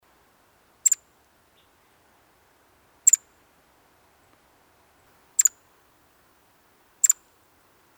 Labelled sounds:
Cipo Canastero (Asthenes luizae)
- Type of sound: call
- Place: Parque Nacional da Serra do Cipó, Minas Gerais State, Brazil
- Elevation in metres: 1200
- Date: 2002-10-29 06:01
- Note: Same birds. After playback